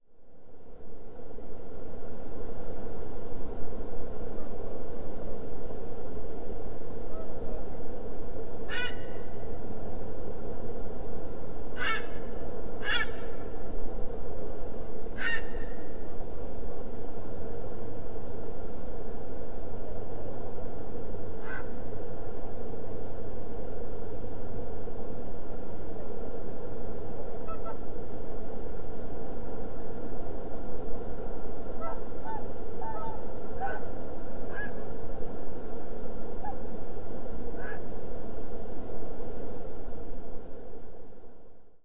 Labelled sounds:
Tundra Swan (Cygnus columbianus)
- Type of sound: nocturnal flight call
- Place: Landsort, Nynäshamn Municipality, Stockholms län, Sweden
- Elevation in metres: 20
- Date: 2021-03-15 00:30